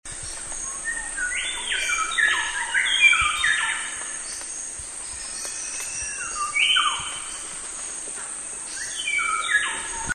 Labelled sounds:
White-bellied Pitohui (Pseudorectes incertus)
- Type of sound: song
- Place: Ekame Lodge, Elevala River, not far from Kiunga, Western Province, Papua New Guinea
- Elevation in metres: 50